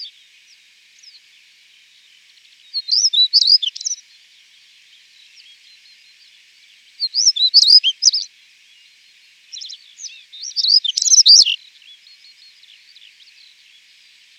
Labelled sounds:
European Stonechat (Saxicola rubicola)
- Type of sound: song